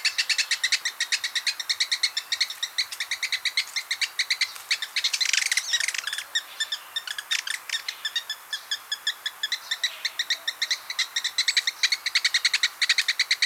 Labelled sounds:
Des Murs's Wiretail (Sylviorthorhynchus desmurii)
- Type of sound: alarm call